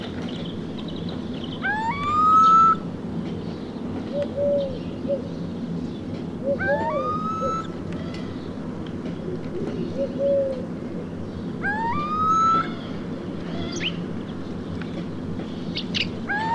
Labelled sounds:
Little Owl (Athene noctua)
- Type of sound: song
- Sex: male
- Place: Føvling, Vejen Municipality, Region of Southern Denmark, Denmark
- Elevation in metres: 50
- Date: 2018-02-14 10:30